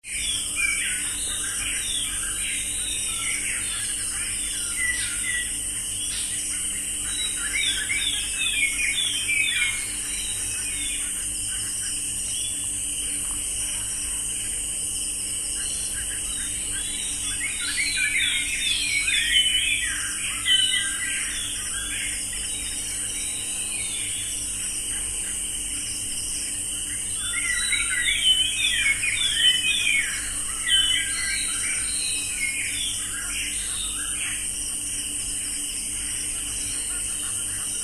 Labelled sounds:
Collared Palm Thrush (Cichladusa arquata)
- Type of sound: song
- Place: South Luangwa National Park Home, Zambia
- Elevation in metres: 520
- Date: 2007-02-15 05:30